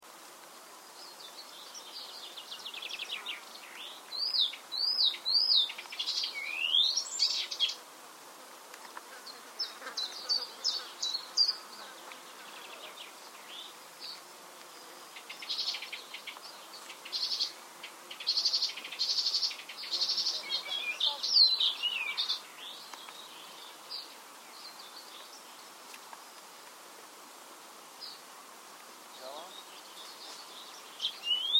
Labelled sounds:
Icterine Warbler (Hippolais icterina)
- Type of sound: song
- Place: Voerendaal, Voerendaal, Limburg, Netherlands
- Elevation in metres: 150
- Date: 2012-06-10 13:30